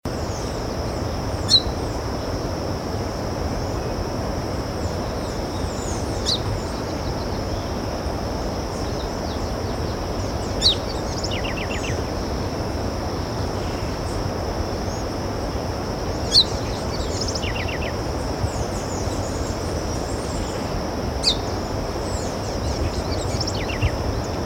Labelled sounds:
Variable Seedeater (Sporophila corvina)
- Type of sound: call, song
- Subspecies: ophthalmica
- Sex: male
- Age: adult
- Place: Pichincha: Tatalá parking lot, Ecuador
- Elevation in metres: 820
- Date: 2023-03-18 10:03